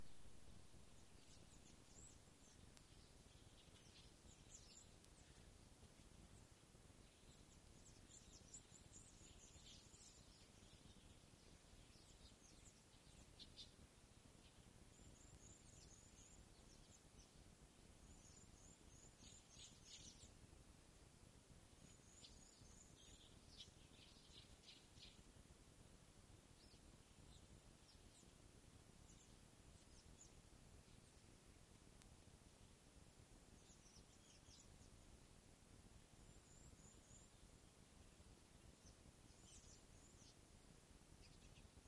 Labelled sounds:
Speckled Mousebird (Colius striatus)
- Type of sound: song
- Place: Lake Chelekleka, Ethiopia
- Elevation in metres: 1900
- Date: 2013-08-06 18:30